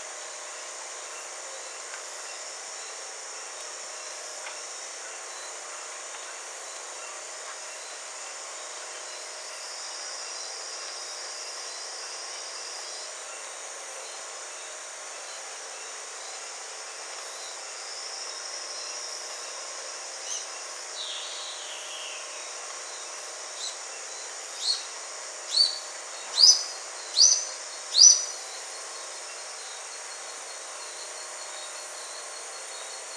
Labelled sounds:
Orange-eyed Flatbill (Tolmomyias traylori)
- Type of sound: song